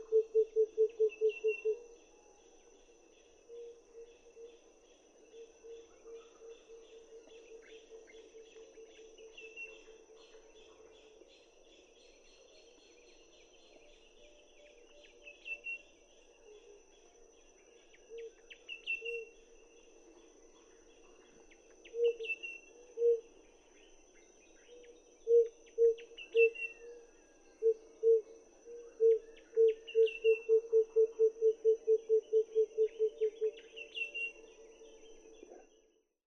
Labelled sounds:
Tambourine Dove (Turtur tympanistria)
- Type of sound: song